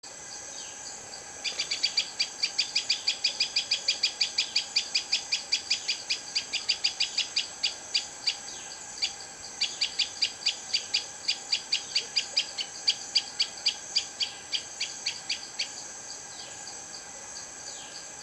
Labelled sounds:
Common Tailorbird (Orthotomus sutorius)
- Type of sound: alarm call
- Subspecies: maculicollis
- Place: Loikaw, Kayah, Myanmar
- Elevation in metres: 900
- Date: 2015-10-10 14:30